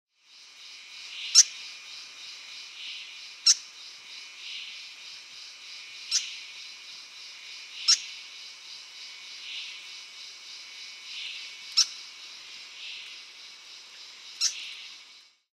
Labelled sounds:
White-throated Fantail (Rhipidura albicollis)
- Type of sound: call
- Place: Old road area. Fraser's Hill (Bukit Fraser), Pahang, Malaysia
- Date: 2014-05-26 17:00